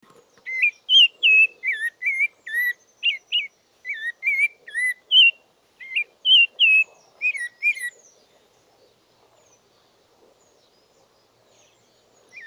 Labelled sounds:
Rufous-bellied Thrush (Turdus rufiventris)
- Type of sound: song
- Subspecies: rufiventris
- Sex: male
- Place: Balneário Santo Antônio, Praia do Laranjal, Pelotas, Rio Grande do Sul, Brazil
- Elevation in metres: 0
- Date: 2015-10-23 06:30
- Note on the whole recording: Nas árvores do calçadão, à beira da praia